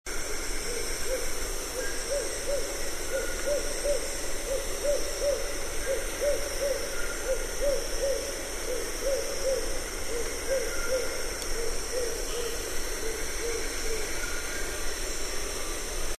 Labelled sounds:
White-crowned Hornbill (Berenicornis comatus)
- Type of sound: song
- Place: Cabang Panti, Gunung Palung National Park, West Kalimantan, Borneo, Indonesia
- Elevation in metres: 60
- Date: 2000-10-03